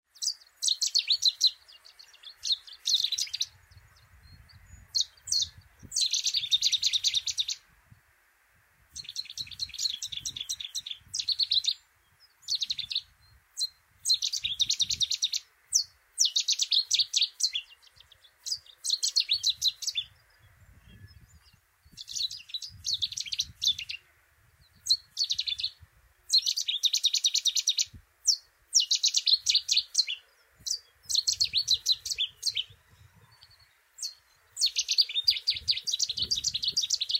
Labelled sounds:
Cetti's Warbler (Cettia cetti)
- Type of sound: song
- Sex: male
- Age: adult
- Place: Rainham Marshes RPSB, Essex, England, United Kingdom
- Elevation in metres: 0
- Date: 2021-04-26 08:30
- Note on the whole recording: An agonistic song battle between two male Cetti's Warblers disputing territory. Both birds in the same bush just centimetres from each other with wing-flapping and tails raised. Lasted at least four minutes before physical attacks began. At one point two non-vocal birds, presumably females, arrived to check them out